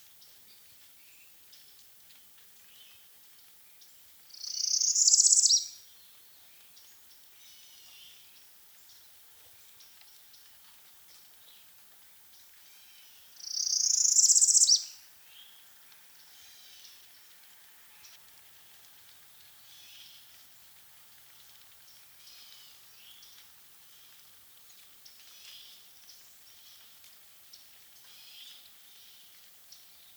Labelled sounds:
Northern Parula (Setophaga americana)
- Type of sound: song